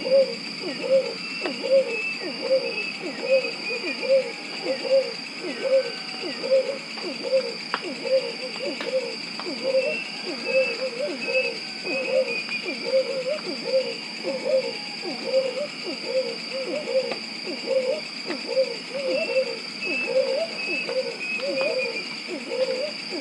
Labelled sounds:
Brown Hawk-Owl (Ninox scutulata)
- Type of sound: call